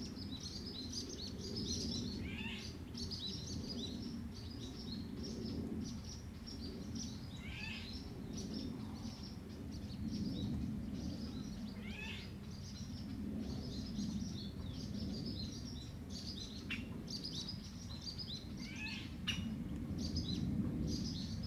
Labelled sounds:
Barn Swallow (Hirundo rustica)